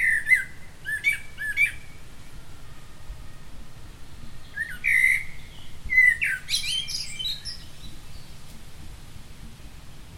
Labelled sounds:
Common Blackbird (Turdus merula)
- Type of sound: song